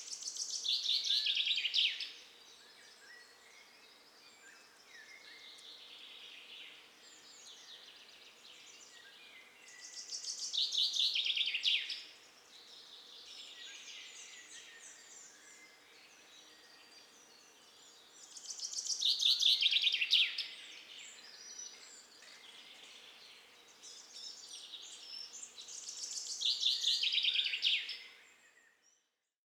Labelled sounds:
Common Chaffinch (Fringilla coelebs)
- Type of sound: song